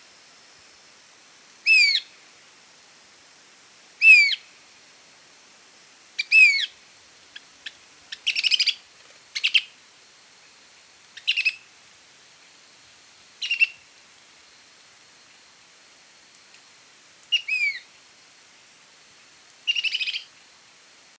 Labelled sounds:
Western Fire-eye (Pyriglena maura)